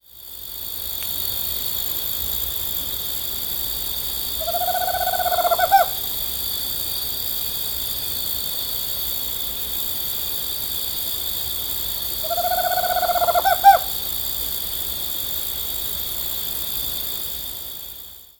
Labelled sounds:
Tropical Screech Owl (Megascops choliba)
- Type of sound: song
- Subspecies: choliba
- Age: adult
- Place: Rincón Ombú chico, departamento Ituzaingó, Corrientes, Argentina
- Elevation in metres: 100
- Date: 2017-08-06 00:18
- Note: Individuo vocalizando, estrato bajo, desde el borde de selva marginal, cercano a área antropizada